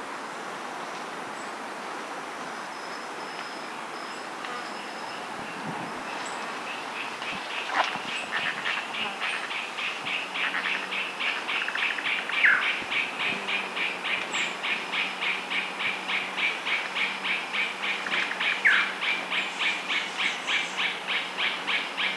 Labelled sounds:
Plain-winged Woodcreeper (Dendrocincla turdina)